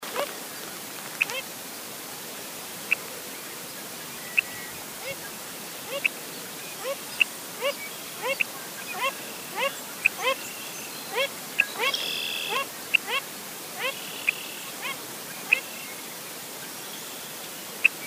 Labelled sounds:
Wilson's Phalarope (Phalaropus tricolor)
- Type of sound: call
- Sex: male
- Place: 3 km south of Fishing Lake, Saskatchewan, Canada
- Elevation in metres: 550
- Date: 2013-06-17 19:30
- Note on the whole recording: Calls from adult male in flight